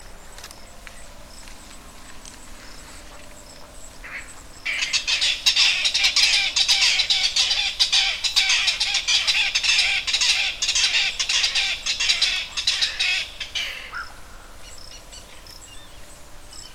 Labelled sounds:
Plain-flanked Rail (Rallus wetmorei)
- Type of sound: duet
- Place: Morrocoy NP, Falcon, Venezuela
- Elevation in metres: 0
- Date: 2000-08-07 20:00
- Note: ID certainty 100%. (Archiv. tape 115 side B track 49 seq. A)